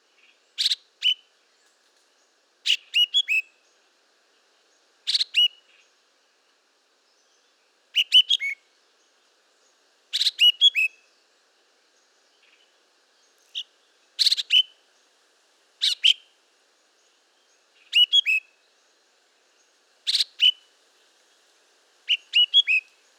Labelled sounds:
Chestnut Bulbul (Hemixos castanonotus)
- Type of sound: song